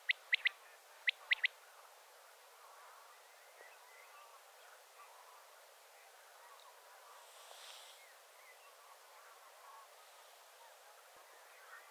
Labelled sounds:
Common Quail (Coturnix coturnix)
- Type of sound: song